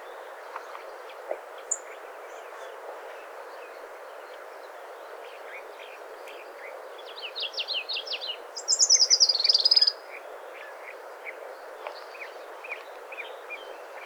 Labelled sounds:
Orange-crowned Warbler (Leiothlypis celata)
- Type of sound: song